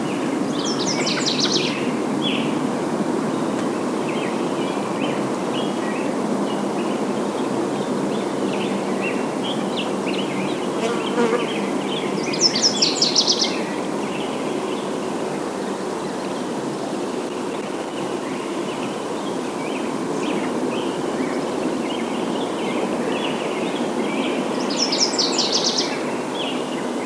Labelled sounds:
Lazuli Bunting (Passerina amoena)
- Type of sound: song
- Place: Big Pines Meadow, San Gabriel Mountains, Los Angeles County, California, United States
- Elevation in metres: 2100
- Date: 2019-06-16 12:13
- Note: Recorded at a montane meadow where this species doesn't usually occur. Uploaded primarily for documentation. Equipment: Sony PCM-M10, Sennheiser ME62, and a Telinga 22 inch parabola hand-held. edits: trimmed and normalized to -3 dB